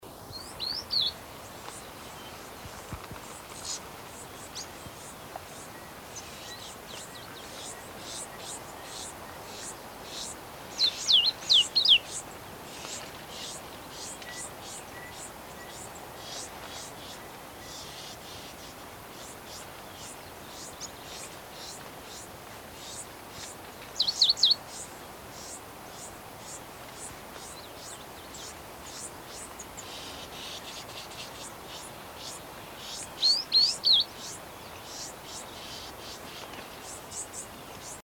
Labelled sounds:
Yellow-breasted Brushfinch (Atlapetes latinuchus)
- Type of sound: song
- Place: Zamora-Chinchipe: camp on Ventanilla-Christopher Parson trail, Reserva Tapichalaca, Ecuador
- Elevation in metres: 2550
- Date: 2005-09-05 06:40